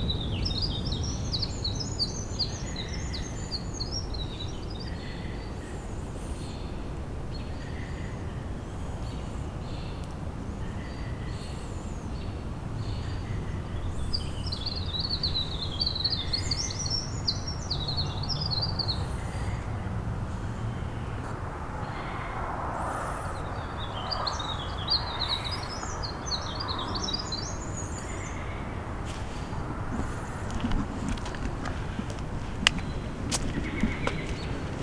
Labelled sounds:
Winter Wren (Troglodytes hiemalis)
- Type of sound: song